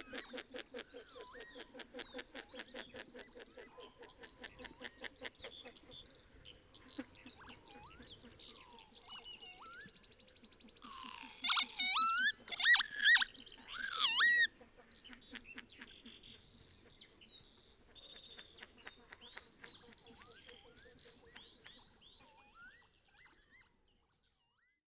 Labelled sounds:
Northern Lapwing (Vanellus vanellus)
- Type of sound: song